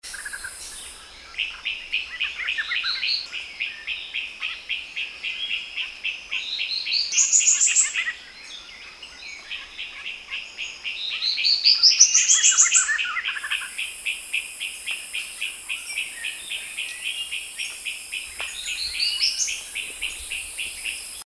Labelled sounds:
Cameroon Greenbul (Arizelocichla montana)
- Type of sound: song
- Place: Mount Cameroon, Cameroon
- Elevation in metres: 1500
- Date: 2012-03-27
- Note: In thick understory and primary forest